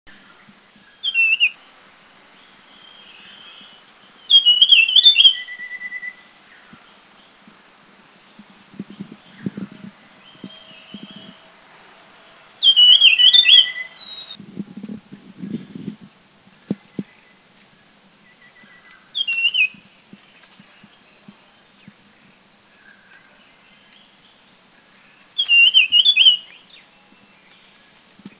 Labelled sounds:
Dusky Fulvetta (Schoeniparus brunneus)
- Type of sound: song
- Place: Anmashan km12, Taiwan
- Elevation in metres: 750
- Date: 2009-04-10 06:30
- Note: Link to more Taiwan recordings on Birding2Asia